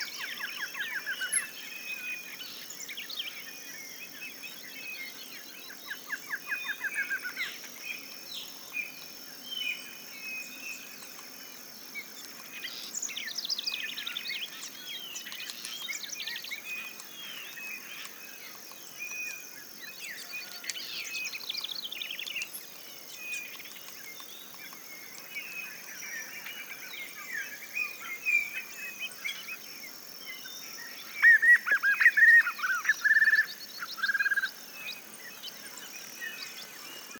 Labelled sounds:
White-eared Puffbird (Nystalus chacuru)
- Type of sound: song